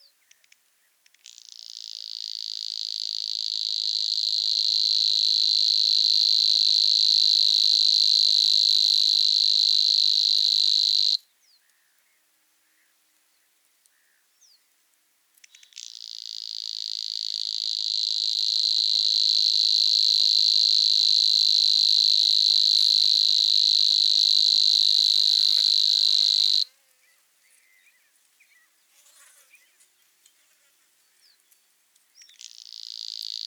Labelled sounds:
Savi's Warbler (Locustella luscinioides)
- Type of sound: song